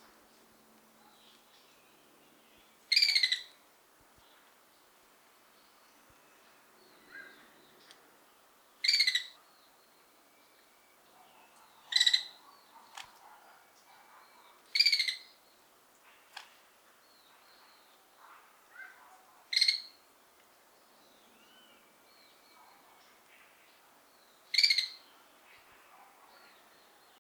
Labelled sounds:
Eye-ringed Tody-Tyrant (Hemitriccus orbitatus)
- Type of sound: song